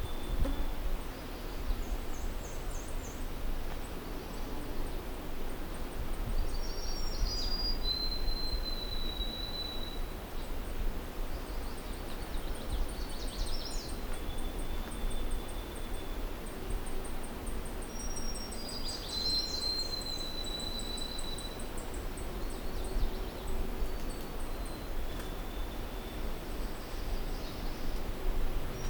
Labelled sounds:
White-throated Sparrow (Zonotrichia albicollis)
- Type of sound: song